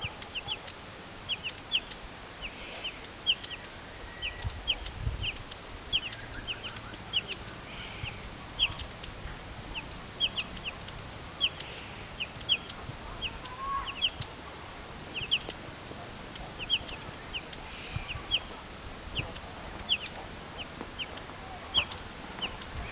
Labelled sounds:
Whinchat (Saxicola rubetra)
- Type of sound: alarm call